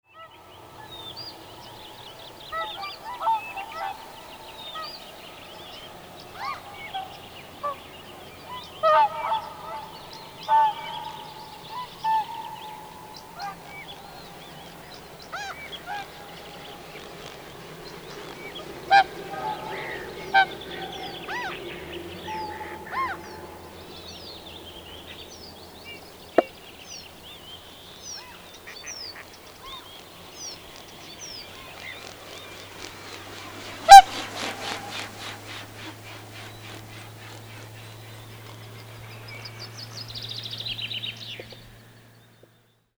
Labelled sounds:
Whooper Swan (Cygnus cygnus)
- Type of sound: call, flight call
- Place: Jyväskylä sub-region (near Jyväskylä), Jyväskylä, Central Finland, Finland
- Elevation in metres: 100
- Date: 2018-06-11 06:30